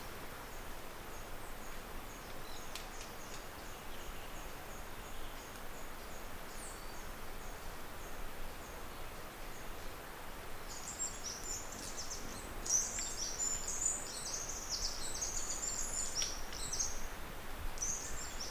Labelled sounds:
Andean Emerald (Uranomitra franciae)
- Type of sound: song